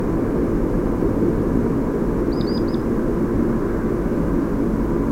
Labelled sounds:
Common Sandpiper (Actitis hypoleucos)
- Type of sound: nocturnal flight call
- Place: Hellerud, Hakadal. Nittedal, Viken, Norway
- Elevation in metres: 140
- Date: 2020-04-29 00:16